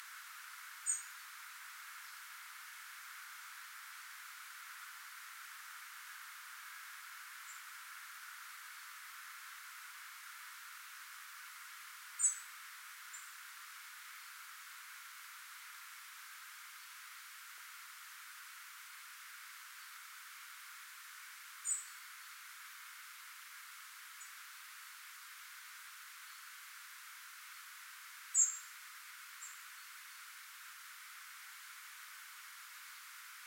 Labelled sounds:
European Robin (Erithacus rubecula)
- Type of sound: call
- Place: Siebentischwald, Augsburg, Bavarian Swabia, Bavaria, Germany
- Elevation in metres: 500
- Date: 2015-09-13 07:30